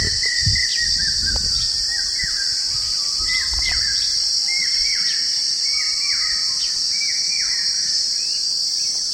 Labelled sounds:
Common Hawk-Cuckoo (Hierococcyx varius)
- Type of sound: call, song
- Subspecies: varius
- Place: Pench NP, Seoni, Madhya Pradesh, India
- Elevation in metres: 460
- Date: 2011-05-28 09:30